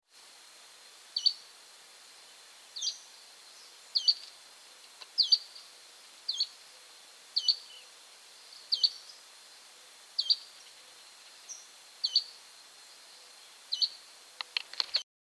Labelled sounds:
Sooty-fronted Spinetail (Synallaxis frontalis)
- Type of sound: call
- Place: Belo Oriente, Minas Gerais, Brazil
- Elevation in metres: 260
- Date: 2014-03-19 09:00